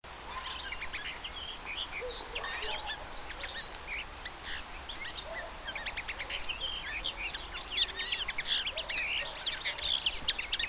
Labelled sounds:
Common Linnet (Linaria cannabina)
- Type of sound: subsong
- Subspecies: cannabina
- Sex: male
- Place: Łomianki (near Łomianki Dolne), Warsaw West County, Masovian Voivodeship, Poland
- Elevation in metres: 80
- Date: 2013-03-05 12:20
- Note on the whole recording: Males still in the winter flock, developing the songs from contact calls on the beginning, through halftone to nearly (but not full) full tone, on the top of Popula tree - about 32 birds